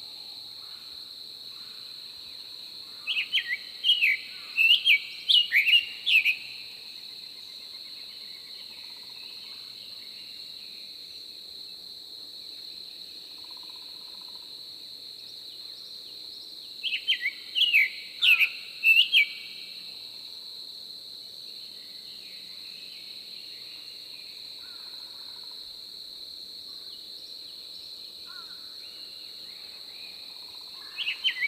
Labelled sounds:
Summer Tanager (Piranga rubra)
- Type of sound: song